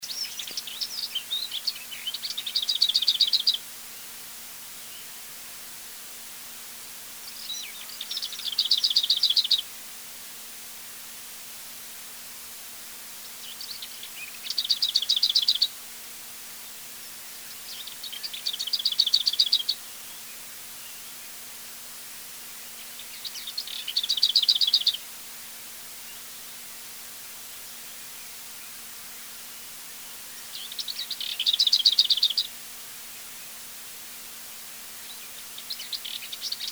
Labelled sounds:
Lesser Whitethroat (Curruca curruca)
- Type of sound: song
- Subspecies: curruca
- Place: Hallands Väderö, Sweden
- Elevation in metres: 5
- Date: 2016-05-19 18:40